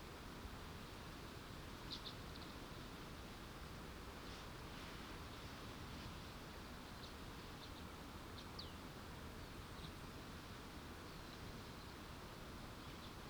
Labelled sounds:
Lapland Longspur (Calcarius lapponicus)
- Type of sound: call, flight call
- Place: Hällögern; Västerbotten, Sweden
- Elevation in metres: 10
- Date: 2022-10-02 08:00
- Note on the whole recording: Diurnal migrant